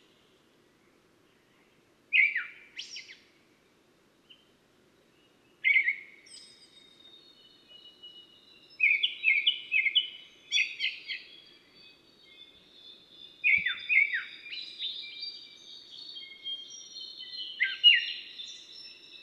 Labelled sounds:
Black Thrush (Turdus infuscatus)
- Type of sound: song